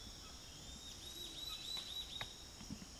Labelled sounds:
Glossy-backed Becard (Pachyramphus surinamus)
- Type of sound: call
- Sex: male
- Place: Passoura, Kourou, French Guiana
- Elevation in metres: 70
- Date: 2020-08-11 08:30